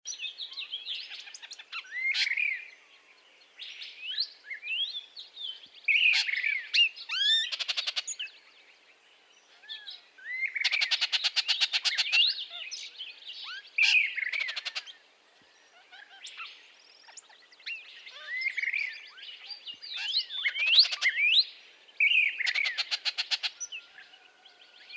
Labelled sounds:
Bullock's Oriole (Icterus bullockii)
- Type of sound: call, dawn song
- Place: Portal, Arizona, United States
- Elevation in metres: 1400
- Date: 2009-05-29 04:47
- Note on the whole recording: 2nd recording of this individual on this date